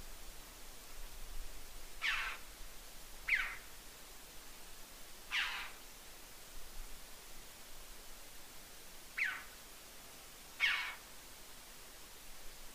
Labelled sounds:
Red-billed Chough (Pyrrhocorax pyrrhocorax)
- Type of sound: call